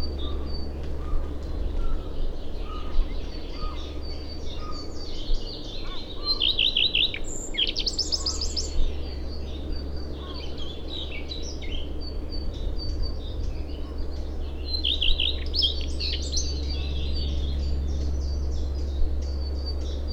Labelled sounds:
Common Redstart (Phoenicurus phoenicurus)
- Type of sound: song